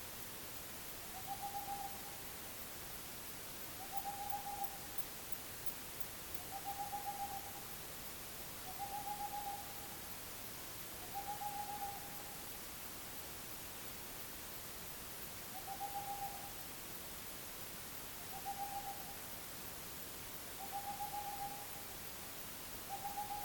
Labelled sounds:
Boreal Owl (Aegolius funereus)